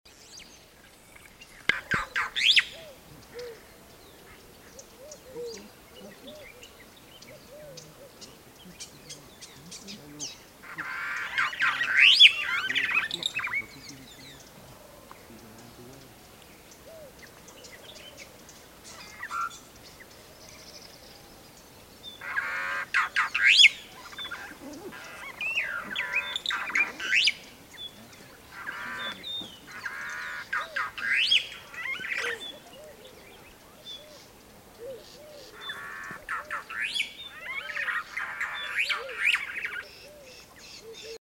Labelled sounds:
Rüppell's Starling (Lamprotornis purpuroptera)
- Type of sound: call
- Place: Bilen Lodge, Afar Zone 3, Afar, Ethiopia
- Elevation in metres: 750
- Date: 2015-01-09 07:36